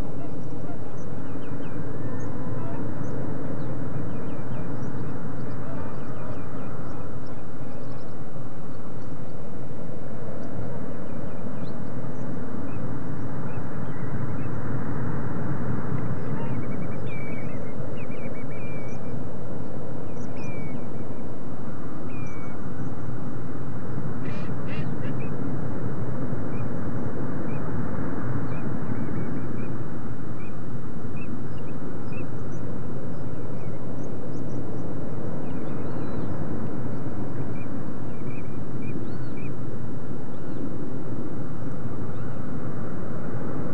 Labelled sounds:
Common Greenshank (Tringa nebularia)
- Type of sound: flight call